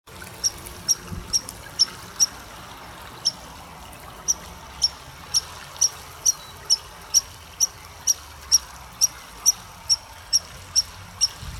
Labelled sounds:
Solitary Sandpiper (Tringa solitaria)
- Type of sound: call
- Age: adult
- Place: Cajica Cundinamarca, Colombia
- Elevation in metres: 2500
- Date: 2020-09-16 15:00